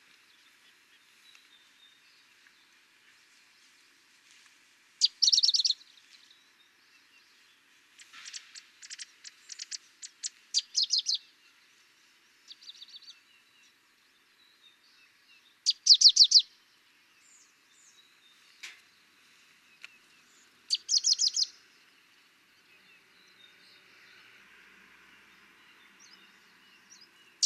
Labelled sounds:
Tickell's Leaf Warbler (Phylloscopus affinis)
- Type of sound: song